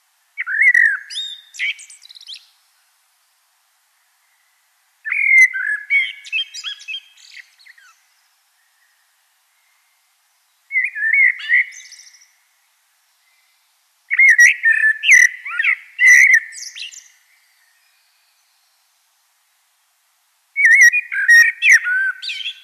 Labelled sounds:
Common Blackbird (Turdus merula)
- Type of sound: song